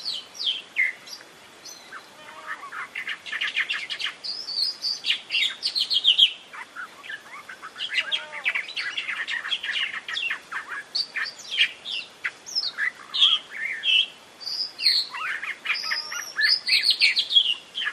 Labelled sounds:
Long-tailed Mockingbird (Mimus longicaudatus)